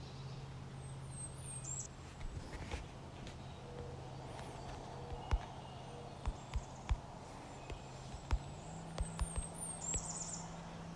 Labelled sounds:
Blackburnian Warbler (Setophaga fusca)
- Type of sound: song
- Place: New Germany State Park, United States
- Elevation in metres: 800
- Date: 2022-06-25 07:01